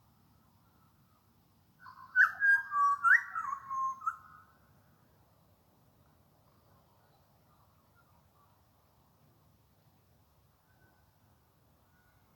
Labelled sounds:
Pied Butcherbird (Cracticus nigrogularis)
- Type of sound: call
- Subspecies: nigrogularis
- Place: Aspley, Brisbane City, Queensland, Australia
- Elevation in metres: 30
- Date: 2019-09-29 04:10